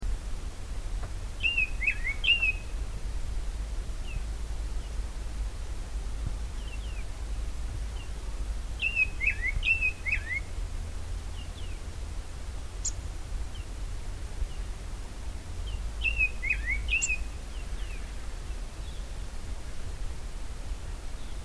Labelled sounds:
Grey Tit (Melaniparus afer)
- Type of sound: call
- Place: Cradock, Stormberg District, Eastern Cape, South Africa
- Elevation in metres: 1000
- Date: 2016-02-07 07:30